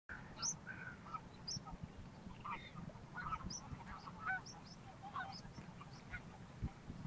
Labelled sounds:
Water Pipit (Anthus spinoletta)
- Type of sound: flight call
- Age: adult
- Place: Storkower Salzwiesen (near Storkow (Mark)), Brandenburg, Germany
- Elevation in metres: 40
- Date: 2019-12-26 10:09